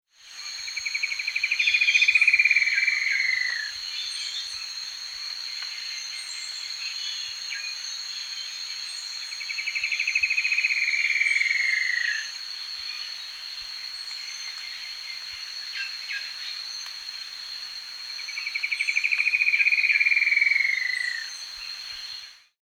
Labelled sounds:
Leaden Antwren (Myrmotherula assimilis)
- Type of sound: song
- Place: Padre Island near Cumaceba lodge, Loreto, Peru
- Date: 2010-07-29 6:30